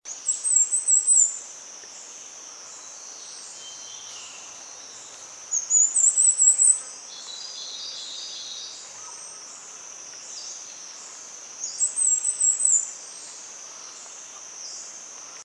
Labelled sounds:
Chestnut-crowned Warbler (Phylloscopus castaniceps)
- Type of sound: song
- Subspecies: annamensis
- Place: Bi Doup Nui Ba National Park--Dak Ho, Vietnam
- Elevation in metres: 1700
- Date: 2023-03-17 09:00